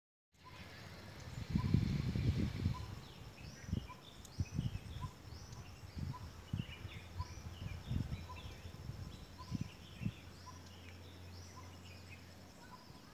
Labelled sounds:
Coppersmith Barbet (Psilopogon haemacephalus)
- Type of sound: call
- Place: Tirupati, Chittoor, Andhra Pradesh, India
- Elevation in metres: 160
- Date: 2019-02-18 18:00